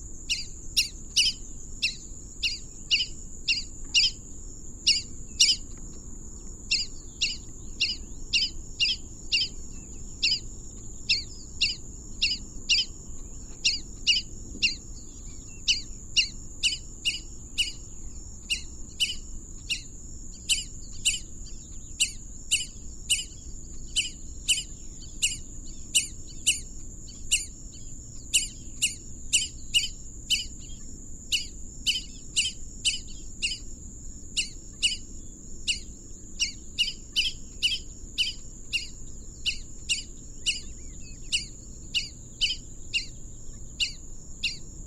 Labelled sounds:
Black-bellied Whistling Duck (Dendrocygna autumnalis)
- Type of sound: alarm call